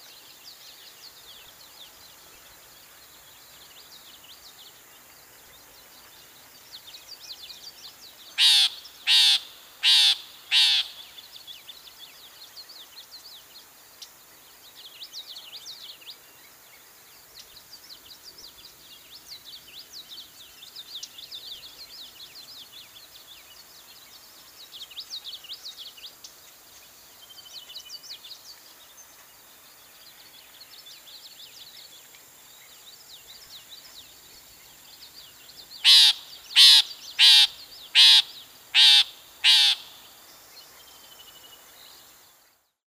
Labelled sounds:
Loggerhead Shrike (Lanius ludovicianus)
- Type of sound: call